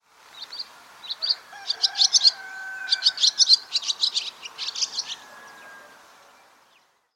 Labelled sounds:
Barn Swallow (Hirundo rustica)
- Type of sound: flight call
- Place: Briteiros (Santo Estêvão), Guimarães, Braga, Portugal
- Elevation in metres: 130
- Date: 2024-04-07 15:45